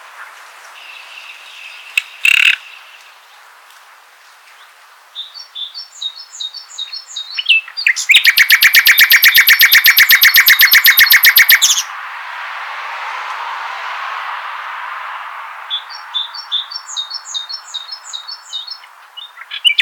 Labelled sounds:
Common Nightingale (Luscinia megarhynchos)
- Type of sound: song